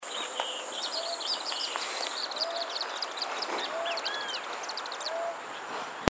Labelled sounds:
Short-tailed Swift (Chaetura brachyura)
- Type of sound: call
- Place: Weg naar zee, Suriname
- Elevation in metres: 1
- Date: 2011-03-11 08:55
- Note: Natural vocalizations of two birds flying over second growth scrub near grassy marsh